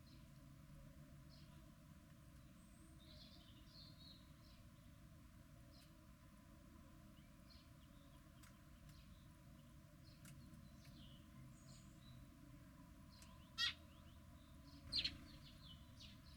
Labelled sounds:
Song Thrush (Turdus philomelos)